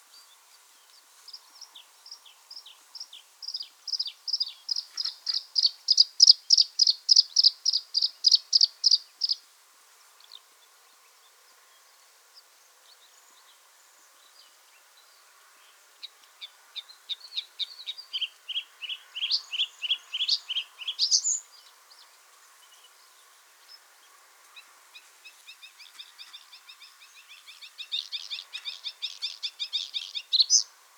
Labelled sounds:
Bluethroat (Luscinia svecica)
- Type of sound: song
- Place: Faye-sur-Ardin, Deux-Sèvres, Nouvelle-Aquitaine, France
- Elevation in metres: 60
- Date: 2019-05-04 20:30